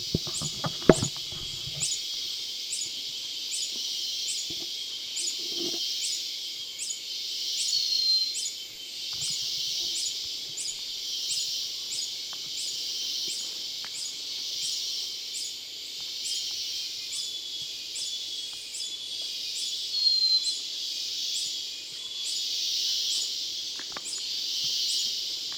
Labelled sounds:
Southern Nightingale-Wren (Microcerculus marginatus)
- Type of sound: song